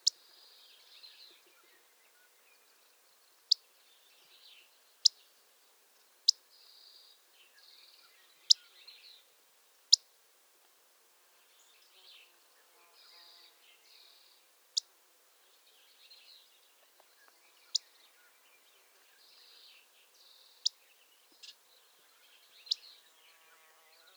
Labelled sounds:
American Grey Flycatcher (Empidonax wrightii)
- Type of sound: call